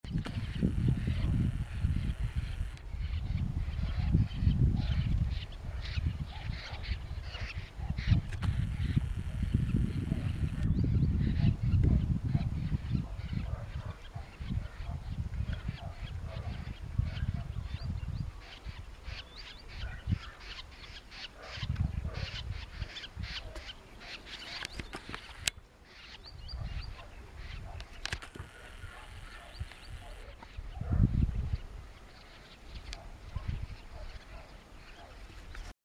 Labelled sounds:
Common Snipe (Gallinago gallinago)
- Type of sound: alarm call, flight call
- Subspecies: gallinago
- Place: Toky, Pidvolochys'kyi district, Ternopil's'ka oblast, Ukraine
- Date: 2014-03-25